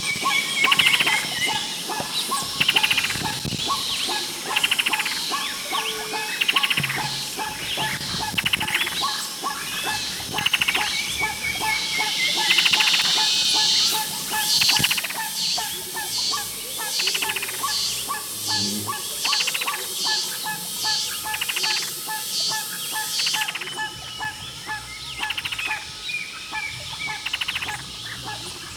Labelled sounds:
Crested Guan (Penelope purpurascens)
- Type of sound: song
- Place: Cana, Darien Province, Panama
- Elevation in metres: 850
- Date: 2019-05-03 05:43